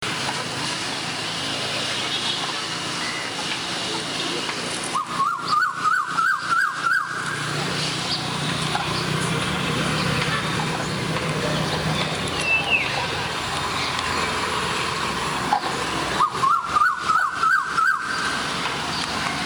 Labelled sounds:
Asian Koel (Eudynamys scolopaceus)
- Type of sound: call
- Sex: male
- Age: adult
- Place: Aungmyaythazan (near Mandalay), Mandalay, Mandalay Region, Myanmar
- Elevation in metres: 80
- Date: 2018-03-28 11:30